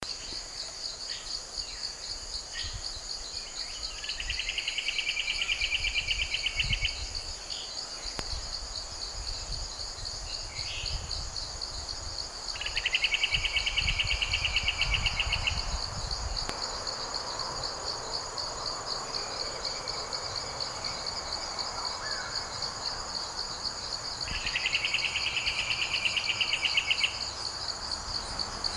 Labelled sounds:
Large Woodshrike (Tephrodornis virgatus)
- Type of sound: song
- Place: Tambon Nam Nao, Amphoe Nam Nao, Chang Wat Phetchabun, Thailand
- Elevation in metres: 850
- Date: 2017-08-31 09:30